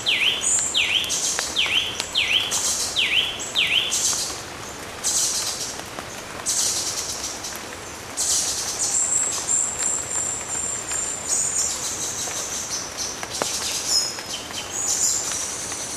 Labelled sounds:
Ochre-breasted Tanager (Chlorothraupis stolzmanni)
- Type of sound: song